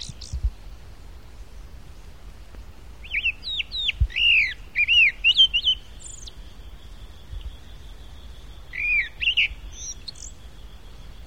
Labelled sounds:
Great Thrush (Turdus fuscater)
- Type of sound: Song